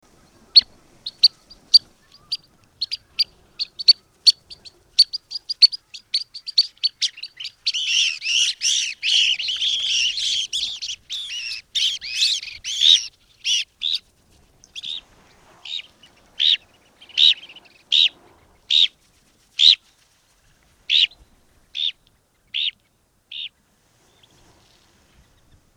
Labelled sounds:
Red Phalarope (Phalaropus fulicarius)
- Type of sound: call
- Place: Freshwater Lake, Barrow, North Slope Borough, Alaska, United States
- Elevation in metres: 10
- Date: 2013-06-12 23:50
- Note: natural vocalizations; aggressive calls from a trio of birds (two females and a male) interacting on a small tundra pool. Most of the calls given in flight as the birds chase each other; at the end of the cut one of the females flies off on her own giving the last few calls